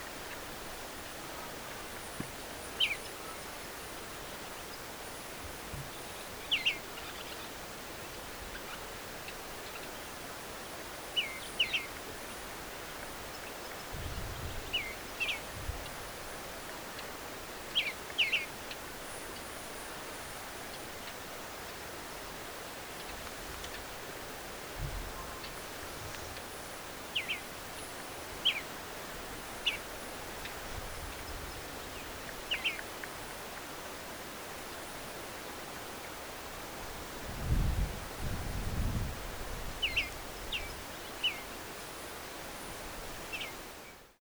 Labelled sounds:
Western Bluebird (Sialia mexicana)
- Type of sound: song